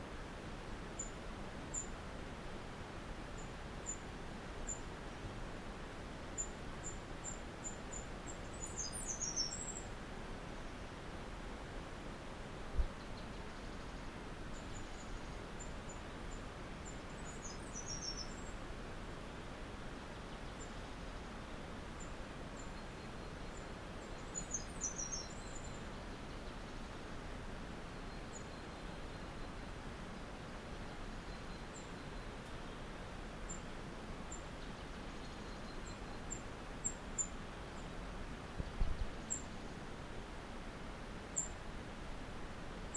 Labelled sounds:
Blue-headed Sunbird (Cyanomitra alinae)